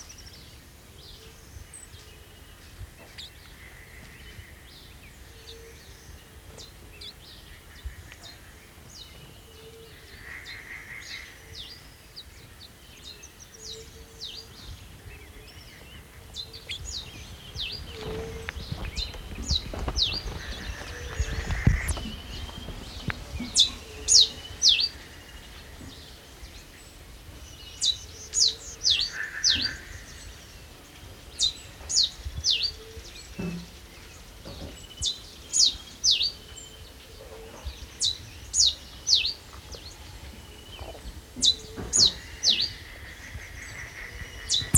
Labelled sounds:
Santa Marta Brushfinch (Atlapetes melanocephalus)
- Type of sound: song